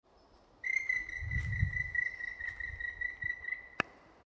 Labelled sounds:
Black Woodpecker (Dryocopus martius)
- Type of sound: alarm call
- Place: Wejherowo (near Kąpino), wejherowski, pomorskie, Poland
- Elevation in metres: 90
- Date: 2016-08-01 10:30